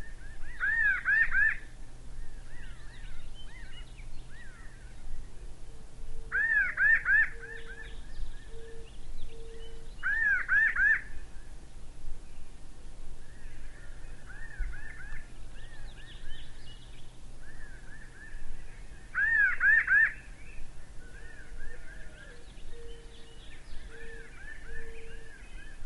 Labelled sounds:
Pinyon Jay (Gymnorhinus cyanocephalus)
- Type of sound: song